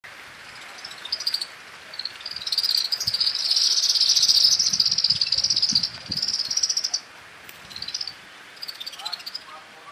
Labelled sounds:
Shiny Cowbird (Molothrus bonariensis)
- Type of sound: song
- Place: Reserva do Setor Sítio de Recreio Caraíbas-Goiânia, Goiás, Brazil
- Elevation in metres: 750
- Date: 2017-09-28 14:45